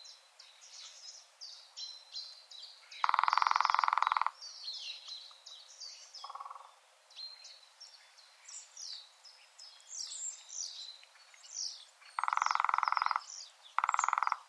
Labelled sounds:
Lesser Spotted Woodpecker (Dryobates minor)
- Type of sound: drumming